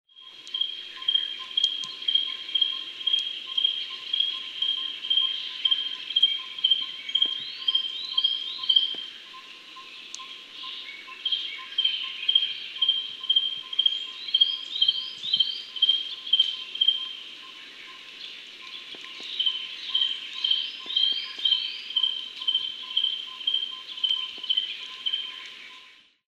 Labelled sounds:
Stierling's Wren-Warbler (Calamonastes stierlingi)
- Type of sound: song
- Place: Escarpment road, Northern Province, Zambia
- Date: 2016-09-15 07:30